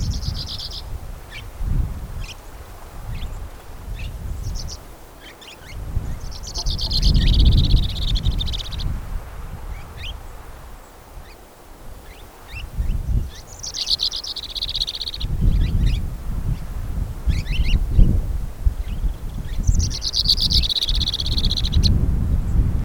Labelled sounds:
Greenish Yellow Finch (Sicalis olivascens)